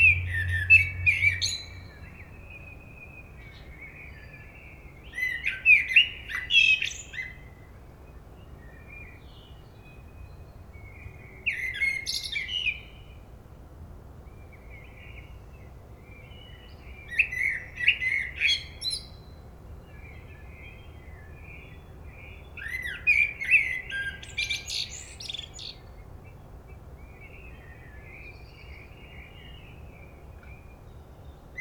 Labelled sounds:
Common Blackbird (Turdus merula)
- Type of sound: song